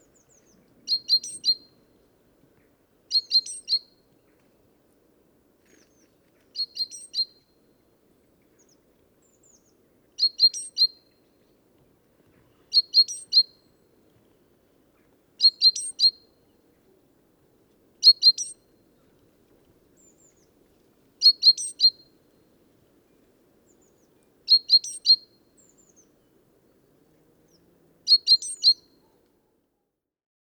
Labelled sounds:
Great Tit (Parus major)
- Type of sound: song